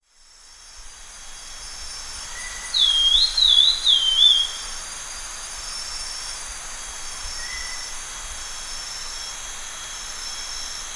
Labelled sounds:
Grey-headed Babbler (Stachyris poliocephala)
- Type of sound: song
- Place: Danum Valley, Sabah, Borneo, Malaysia
- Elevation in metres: 300